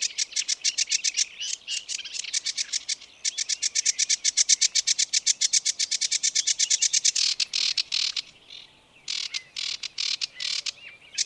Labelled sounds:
Sedge Warbler (Acrocephalus schoenobaenus)
- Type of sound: song